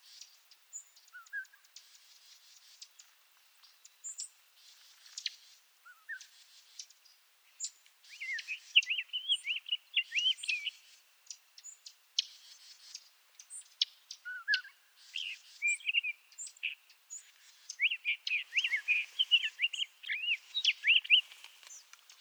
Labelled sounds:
Crissal Thrasher (Toxostoma crissale)
- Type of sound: song